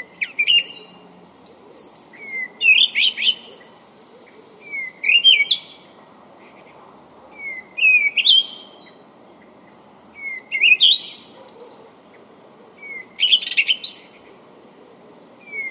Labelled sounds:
Cape Robin-Chat (Cossypha caffra)
- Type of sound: song